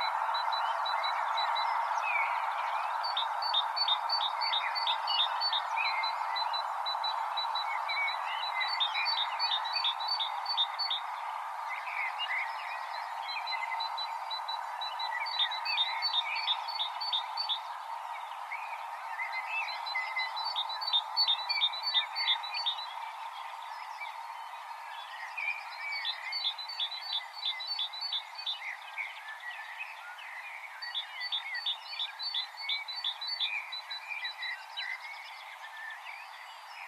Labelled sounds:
Great Tit (Parus major)
- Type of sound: song